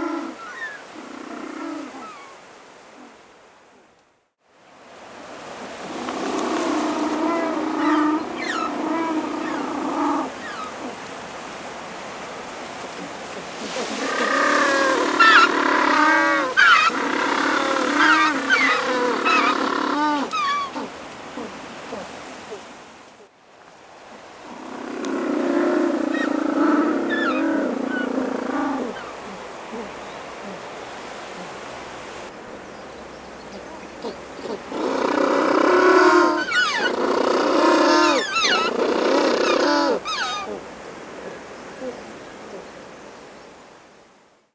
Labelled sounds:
African Penguin (Spheniscus demersus)
- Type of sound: call